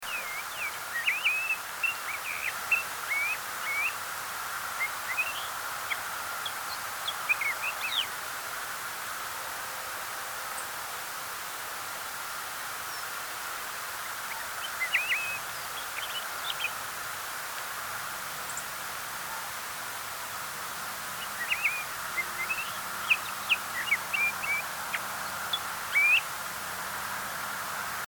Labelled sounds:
LeConte's Thrasher (Toxostoma lecontei)
- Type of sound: song
- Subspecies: lecontei
- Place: Petroleum Club Rd., Maricopa, Kern County, California, United States
- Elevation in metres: 200
- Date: 2015-05-05 07:38